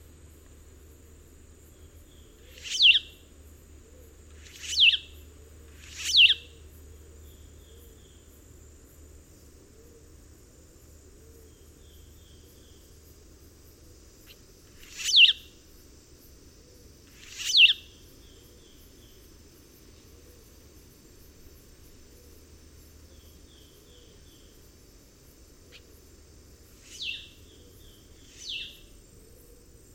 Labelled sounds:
Island Monarch (Monarcha cinerascens)
- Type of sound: song
- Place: Beo, Kabupaten Kepulauan Talaud, Sulawesi Utara, Indonesia
- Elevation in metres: 30
- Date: 2017-07-23 09:30